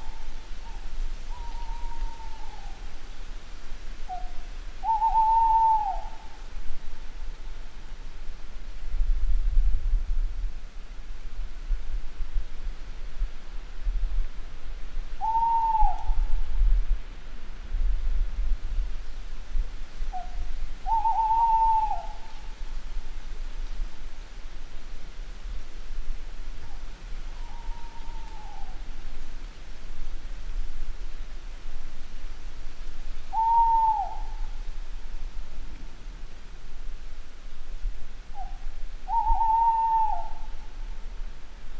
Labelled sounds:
Tawny Owl (Strix aluco)
- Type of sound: song